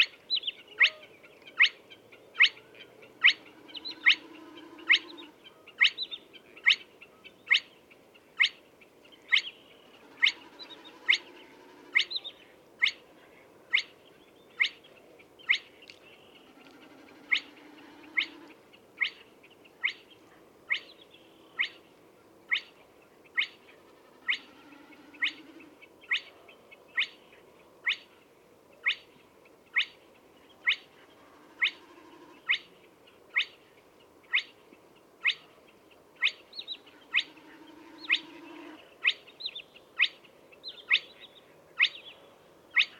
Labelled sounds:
Spotted Crake (Porzana porzana)
- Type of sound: song